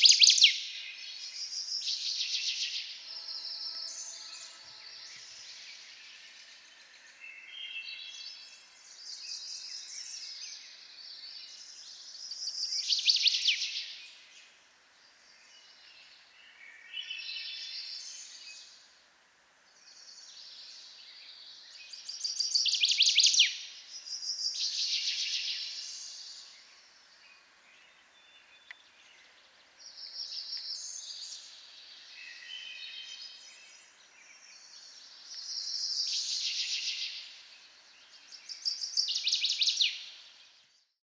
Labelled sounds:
Northern Waterthrush (Parkesia noveboracensis)
- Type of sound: song